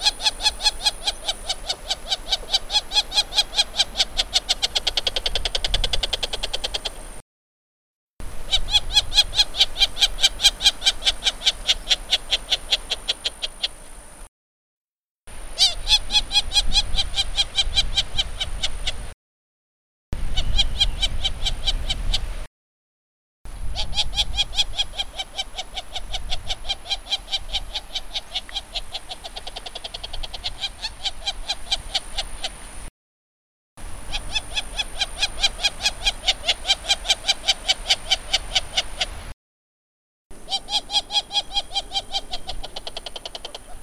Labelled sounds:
Wattled Jacana (Jacana jacana)
- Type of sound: call